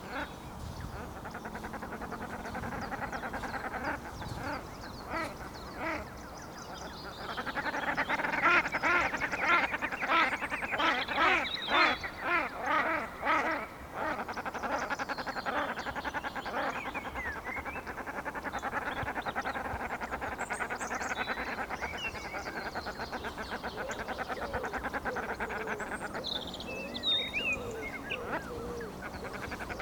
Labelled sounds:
Common Shelduck (Tadorna tadorna)
- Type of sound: call